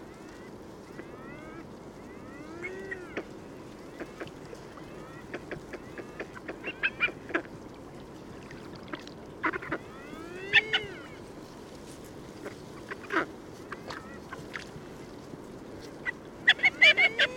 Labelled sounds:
Common Pochard (Aythya ferina)